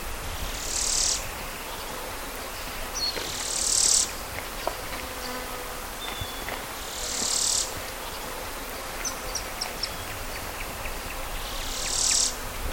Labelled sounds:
Ash-breasted Sierra Finch (Geospizopsis plebejus)
- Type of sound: song
- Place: San Pablo Province, Cajamarca, Peru
- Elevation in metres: 2000
- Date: 2014-05-15 13:00